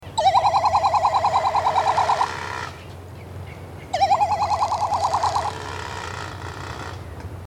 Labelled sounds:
Great Frigatebird (Fregata minor)
- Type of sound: song
- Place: Tower Island, Galapagos, Ecuador
- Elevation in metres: 10
- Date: 2007-06-24 10:00